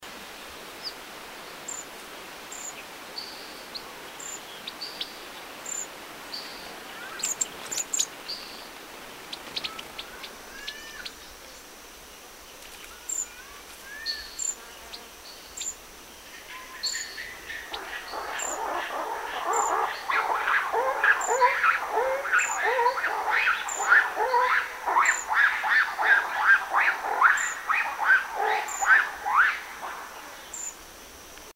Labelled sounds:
Malagasy Green Sunbird (Cinnyris notatus)
- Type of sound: call
- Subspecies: notatus
- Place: Mantadia National Park, Moramanga, Toamasina, Madagascar
- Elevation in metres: 950
- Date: 2013-12-17 11:30